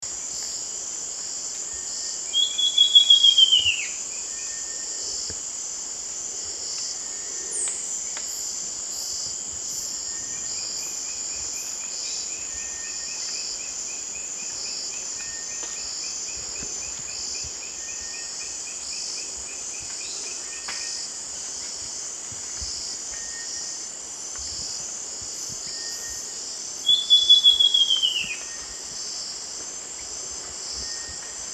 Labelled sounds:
Southern Chestnut-tailed Antbird (Sciaphylax hemimelaena)
- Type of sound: song
- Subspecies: hemimelaena
- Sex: male
- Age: adult
- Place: Rio Javarí, AM. Reserva Natural Palmarí, Brazil
- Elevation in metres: 80
- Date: 2020-09-21 08:00